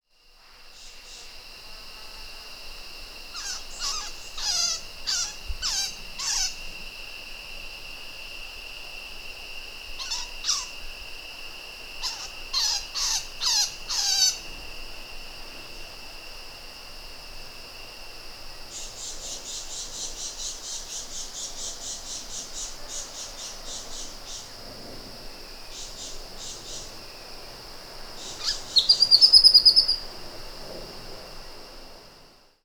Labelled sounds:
Rufous Scrubbird (Atrichornis rufescens)
- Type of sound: alarm call
- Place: Lamington National Park (near O'reilly), Queensland, Australia
- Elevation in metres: 900
- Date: 2012-12-20 08:30